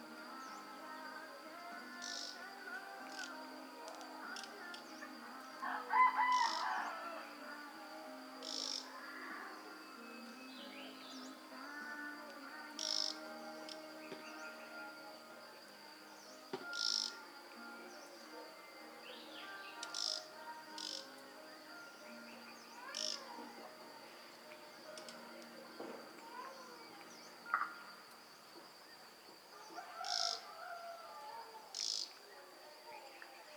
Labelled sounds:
Taiga Flycatcher (Ficedula albicilla)
- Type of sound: call
- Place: Floral Breeze hotel, Kanpetlet, Myanmar
- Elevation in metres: 1850
- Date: 2020-03-05 16:38